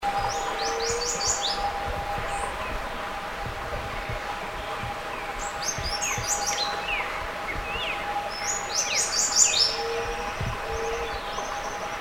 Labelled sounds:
Dusky-headed Brushfinch (Atlapetes fuscoolivaceus)
- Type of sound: song
- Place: PNN Cueva de los Guácharos, Acevedo, Huila, Colombia
- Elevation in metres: 2000
- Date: 2013-11-02 06:30